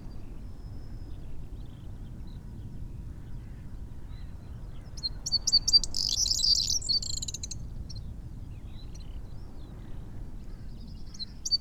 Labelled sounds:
Corn Bunting (Emberiza calandra)